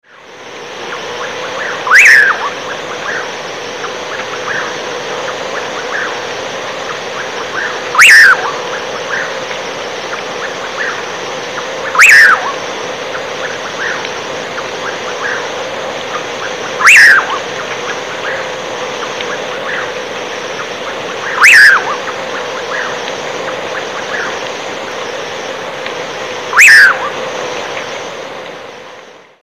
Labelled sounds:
Pauraque (Nyctidromus albicollis)
- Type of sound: call
- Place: Pantanal, Mato Grosso do Sul, Brazil
- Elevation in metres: 100
- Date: 2002-09-10 21:00